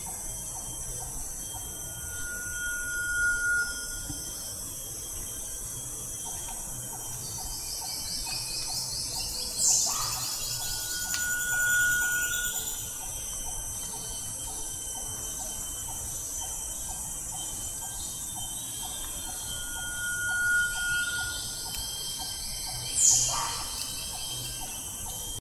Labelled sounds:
Rail-babbler (Eupetes macrocerus)
- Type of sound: song